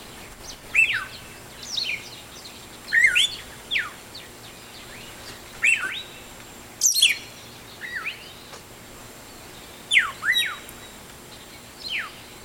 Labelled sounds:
Pearly-eyed Thrasher (Margarops fuscatus)
- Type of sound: song